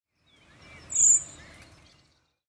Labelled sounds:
Common Blackbird (Turdus merula)
- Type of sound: flight call
- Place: Cordes-sur-Ciel, Tarn, Occitanie, France
- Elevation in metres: 280
- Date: 2023-03-12 19:15
- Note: High-pass filtered. r4r+ stereo clippy em272